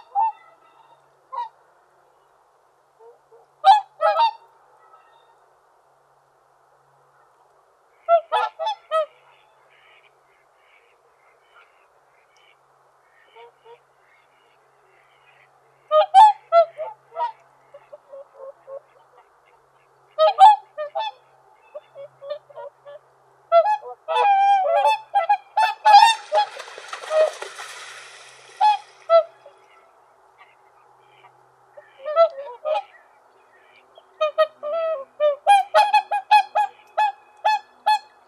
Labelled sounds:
Whooper Swan (Cygnus cygnus)
- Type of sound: call